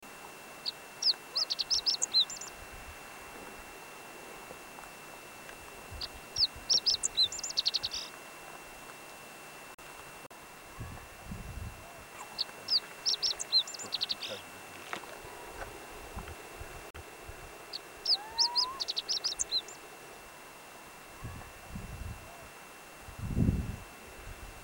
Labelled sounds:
Tibetan Bunting (Emberiza koslowi)
- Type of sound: song
- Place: Kanda Shan Pass, Qinghai, China
- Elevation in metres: 4300
- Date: 2005-08-13 15:00